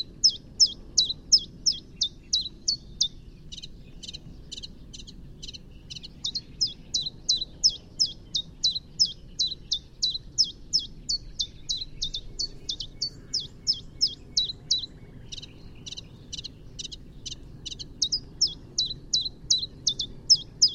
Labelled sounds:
Common Chiffchaff (Phylloscopus collybita)
- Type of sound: song